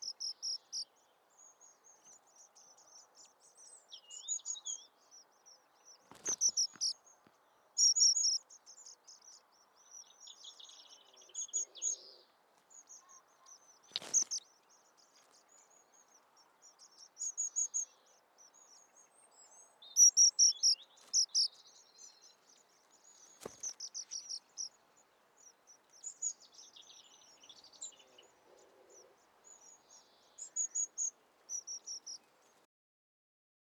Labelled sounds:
Long-tailed Tit (Aegithalos caudatus)